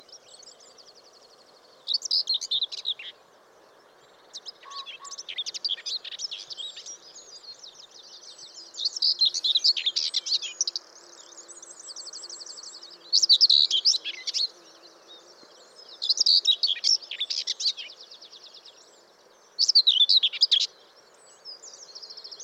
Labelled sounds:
Common Whitethroat (Curruca communis)
- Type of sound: song
- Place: Derrynafinnia, County Cork, Ireland
- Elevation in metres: 0
- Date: 2022-05-14 09:30